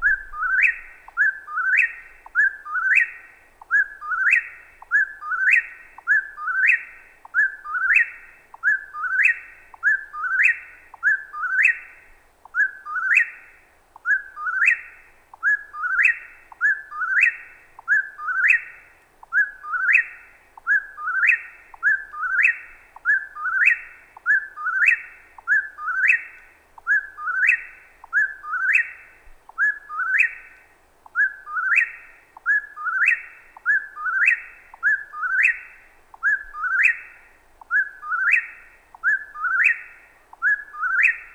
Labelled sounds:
Eastern Whip-poor-will (Antrostomus vociferus)
- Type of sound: song